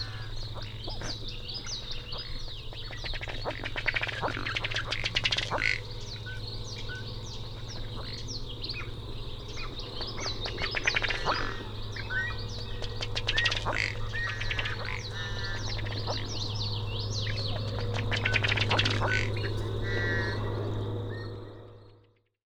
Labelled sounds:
Ruddy Duck (Oxyura jamaicensis)
- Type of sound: song